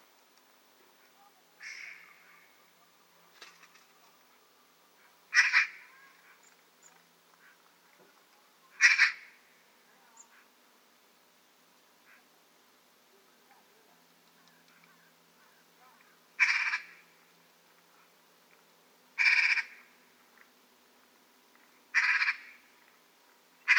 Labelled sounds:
Eurasian Magpie (Pica pica)
- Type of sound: call
- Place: Straumsbukta SNI, Norway
- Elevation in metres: 10
- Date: 2015-01-04 07:00
- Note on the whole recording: Parabolic DIY (Do-it-yourself) Microphone Zoom H6